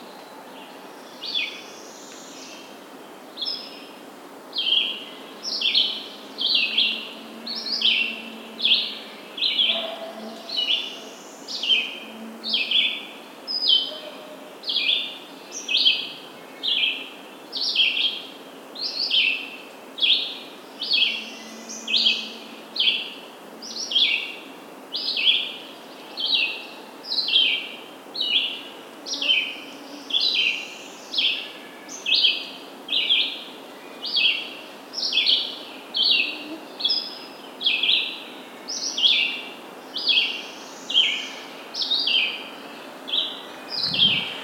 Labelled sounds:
Red-eyed Vireo (Vireo olivaceus)
- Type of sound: song
- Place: West Mount Vernon, Kennebec County, Maine, United States
- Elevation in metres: 110
- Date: 2019-07-04 07:24
- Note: Recorded at a range of about 20 meters in mixed northern hardwood forest. Equipment: Sony PCM-M10 and a Sennheiser ME67. Edits: trimmed and normalized to -3 dB